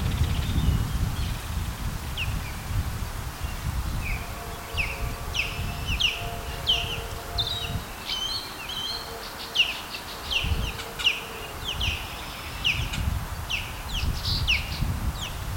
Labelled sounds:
Northern Rough-winged Swallow (Stelgidopteryx serripennis)
- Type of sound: call